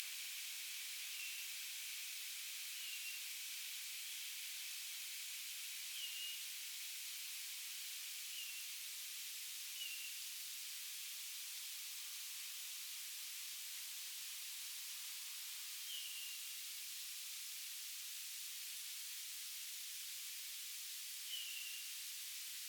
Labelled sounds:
European Golden Plover (Pluvialis apricaria)
- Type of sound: nocturnal flight call
- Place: Bremerhaven, Bremen, Germany
- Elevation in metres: 10
- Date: 2020-09-01 01:30